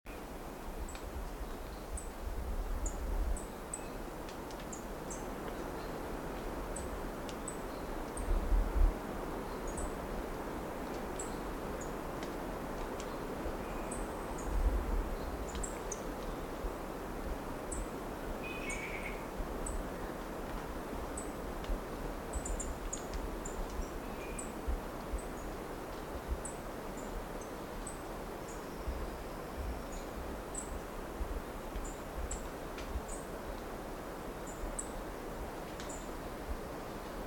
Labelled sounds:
Common Bush Tanager (Chlorospingus flavopectus)